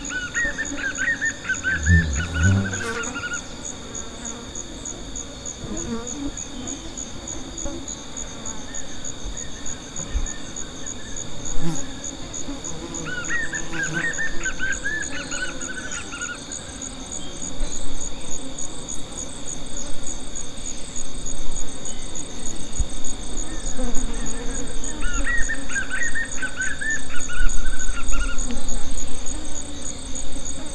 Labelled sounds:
White-eared Puffbird (Nystalus chacuru)
- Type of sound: song